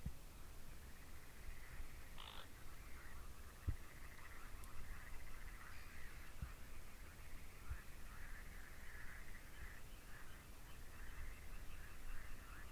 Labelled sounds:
Baillon's Crake (Zapornia pusilla)
- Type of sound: call